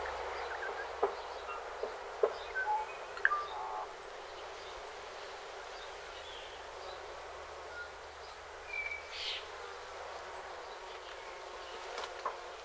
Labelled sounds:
Tui (Prosthemadera novaeseelandiae)
- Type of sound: song